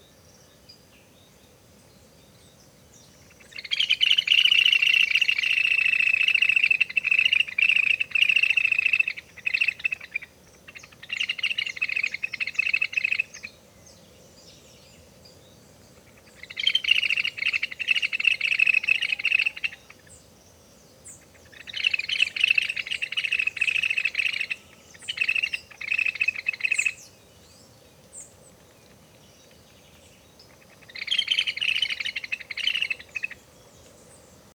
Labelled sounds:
Russet-crowned Crake (Rufirallus viridis)
- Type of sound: song